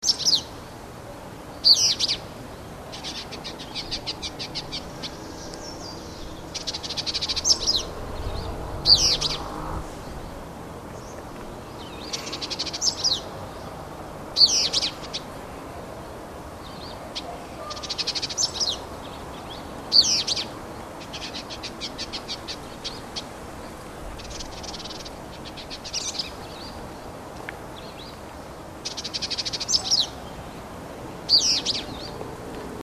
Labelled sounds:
Village Indigobird (Vidua chalybeata)
- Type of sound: song
- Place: Spring Valley, Nairobi, Kenya
- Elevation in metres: 1750
- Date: 2012-01-28